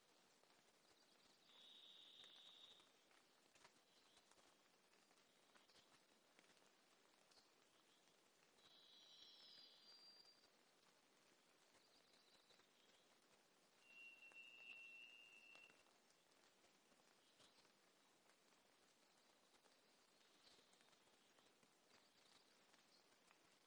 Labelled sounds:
Varied Thrush (Ixoreus naevius)
- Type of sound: song